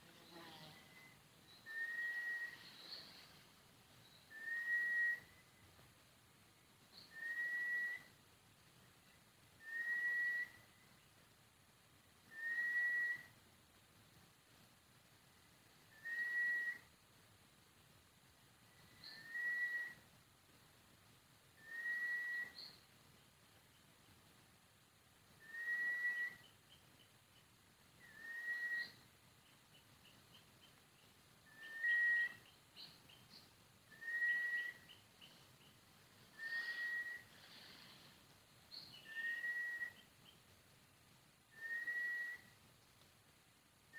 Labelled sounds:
Bicolored Antpitta (Grallaria rufocinerea)
- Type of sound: song